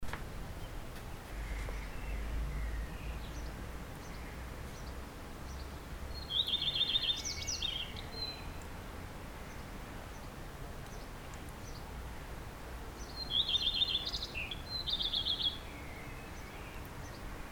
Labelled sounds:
Common Redstart (Phoenicurus phoenicurus)
- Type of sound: song
- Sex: male
- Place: Hlinsko, Chrudim District, Pardubice Region, Czech Republic
- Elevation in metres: 620
- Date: 2014-06-03 10:30